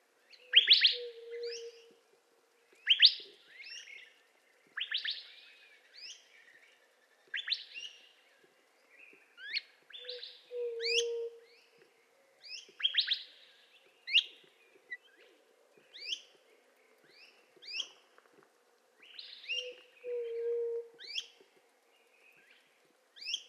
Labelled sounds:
White-tipped Dove (Leptotila verreauxi)
- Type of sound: song